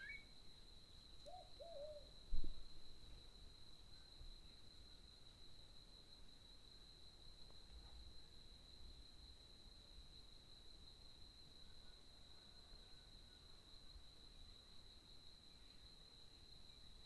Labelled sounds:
Yungas Manakin (Chiroxiphia boliviana)
- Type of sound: song